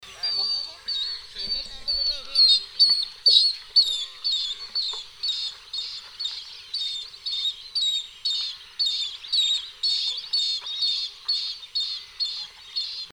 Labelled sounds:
Bronze-winged Jacana (Metopidius indicus)
- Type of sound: call, flight call
- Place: Salcete (near Curtorim), South Goa, Goa, India
- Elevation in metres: 0
- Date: 2014-12-14 10:30